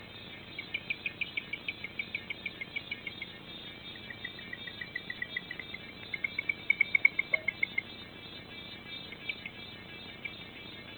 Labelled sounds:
Crested Honey Buzzard (Pernis ptilorhynchus)
- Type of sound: call, rattling call
- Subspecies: orientalis
- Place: Northern Taiwan, Taiwan
- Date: 2021-07-07 08:22